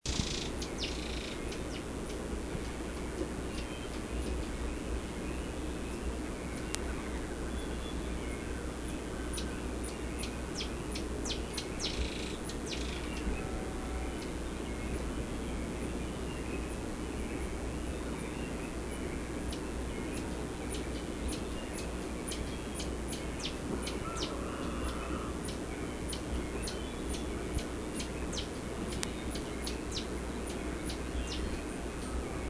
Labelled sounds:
Dusky Bush Tanager (Chlorospingus semifuscus)
- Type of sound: song
- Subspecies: semifuscus
- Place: Pichincha: turnoff to Mindo, Ecuador
- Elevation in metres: 1700
- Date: 1990-08-04 06:15